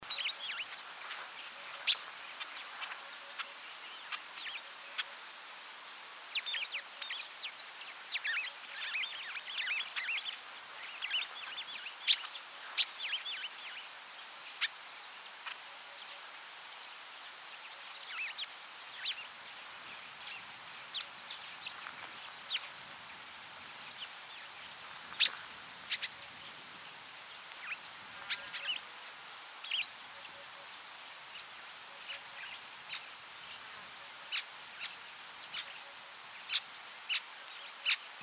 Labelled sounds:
Pearl-breasted Swallow (Hirundo dimidiata)
- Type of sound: call, song
- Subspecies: dimidiata
- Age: adult
- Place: Malmesbury, West Coast DC, Western Cape, South Africa
- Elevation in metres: 40
- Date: 2019-10-20 10:09
- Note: Near a nest in culvert under the road